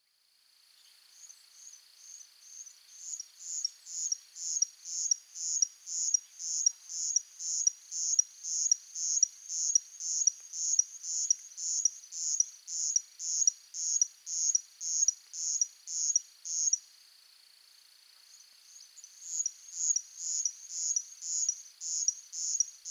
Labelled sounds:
Russet Bush Warbler (Locustella mandelli)
- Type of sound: song
- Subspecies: mandelli
- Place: Phou Kao Lak - Kasi Viewpoint Area, Vientiane Province, Laos
- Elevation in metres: 1900
- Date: 2024-04-13 06:15
- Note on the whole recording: Same as XC895650